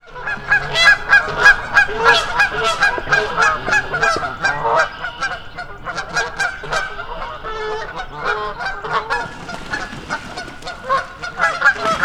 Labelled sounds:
Canada Goose (Branta canadensis)
- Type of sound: call
- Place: Bethayres (near Bryn Athyn), Montgomery County, Pennsylvania, United States
- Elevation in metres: 40
- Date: 2023-04-09 07:15